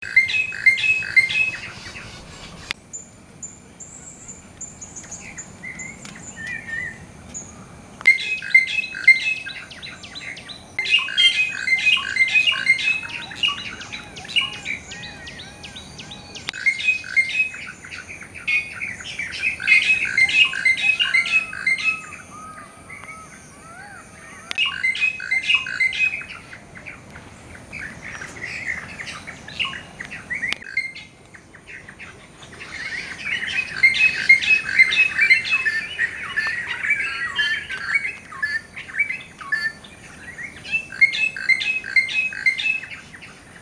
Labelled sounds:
Greater Racket-tailed Drongo (Dicrurus paradiseus)
- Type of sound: call
- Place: manipal, India
- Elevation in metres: 90
- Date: 2018-07-26 08:00